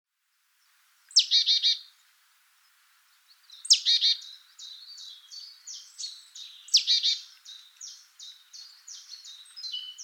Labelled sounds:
Great Tit (Parus major)
- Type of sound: call, song
- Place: Klein Meijendel, Meijendel, Wassenaar, ZH, Netherlands
- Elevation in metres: 4
- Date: 2014-04-01 08:35